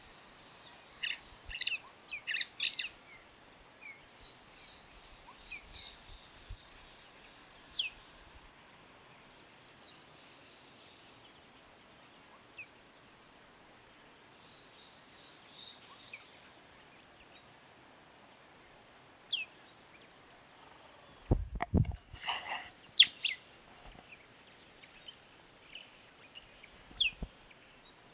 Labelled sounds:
Bristle-crowned Starling (Onychognathus salvadorii)
- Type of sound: masl approx call